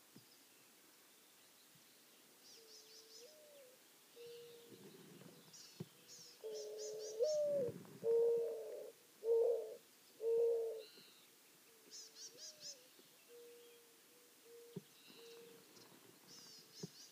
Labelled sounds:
Mourning Dove (Zenaida macroura)
- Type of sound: song